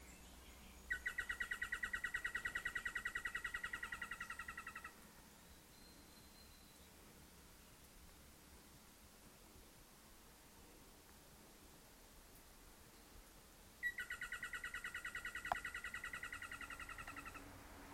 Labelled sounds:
Chestnut Antpitta (Grallaria blakei)
- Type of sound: song
- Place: Trocha Gralaria, Reserva Abra Patricia-Alto Nieva, Amazonas, Peru
- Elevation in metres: 2310
- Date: 2011-06-14 08:01
- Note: After playback. Distance to mic. 7m